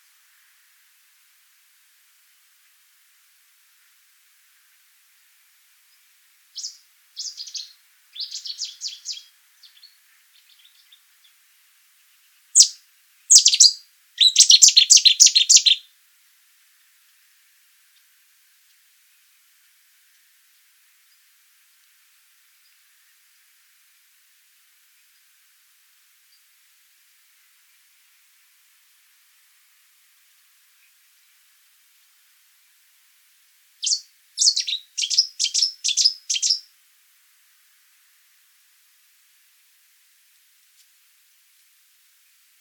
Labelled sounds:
Cetti's Warbler (Cettia cetti)
- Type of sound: song
- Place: Etang du Bagnes, Languedoc-Rousillon, France
- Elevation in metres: 0
- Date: 2021-10-05 09:00